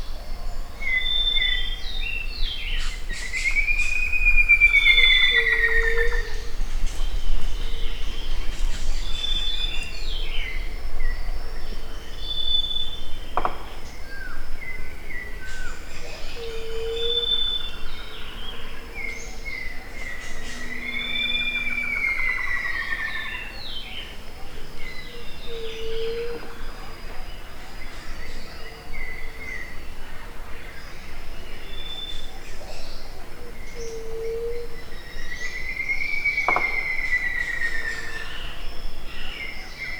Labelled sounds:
Ivory-billed Woodcreeper (Xiphorhynchus flavigaster)
- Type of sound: song
- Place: Pooks Hill Lodge (near Springfield), Cayo District, Belize
- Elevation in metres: 90
- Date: 2023-04-21 06:07